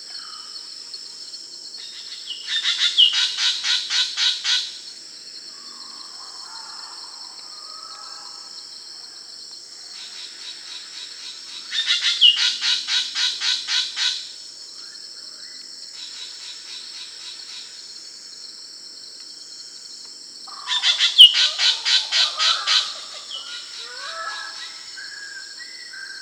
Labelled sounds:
Spangled Drongo (Dicrurus bracteatus)
- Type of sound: call